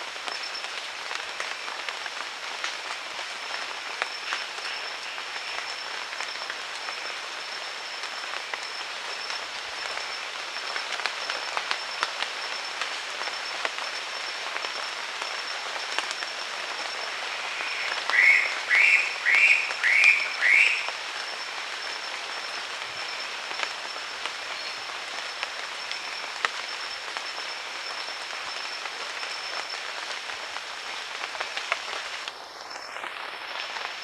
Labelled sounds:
Cryptic Treehunter (Cichlocolaptes mazarbarnetti)